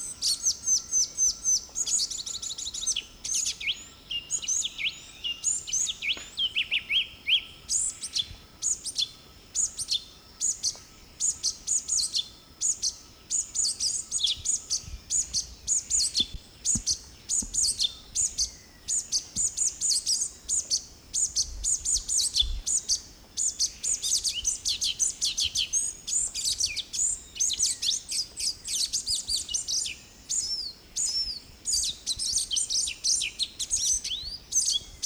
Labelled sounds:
Ochre-breasted Tanager (Chlorothraupis stolzmanni)
- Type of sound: song